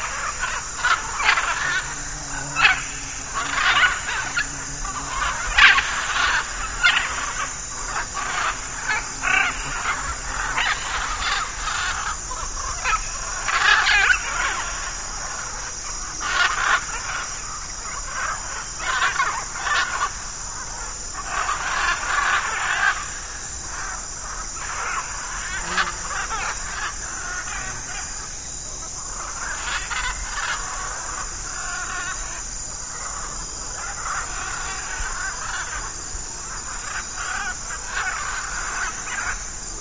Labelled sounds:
Blue-and-yellow Macaw (Ara ararauna)
- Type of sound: flight call